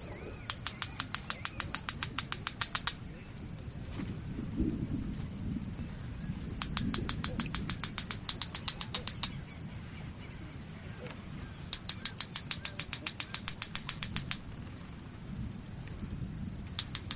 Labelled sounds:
Wren-like Rushbird (Phleocryptes melanops)
- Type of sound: beak sound